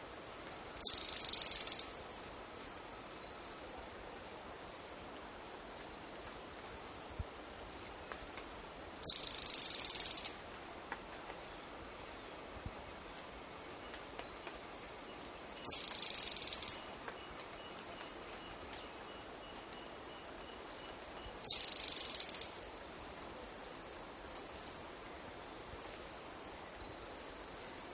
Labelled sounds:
Cinnamon Flycatcher (Pyrrhomyias cinnamomeus)
- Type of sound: trill